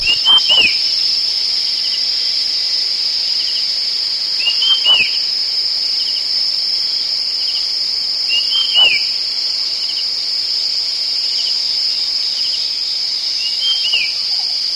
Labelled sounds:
Puff-throated Babbler (Pellorneum ruficeps)
- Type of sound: call
- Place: Cuc Phuong NP, Vietnam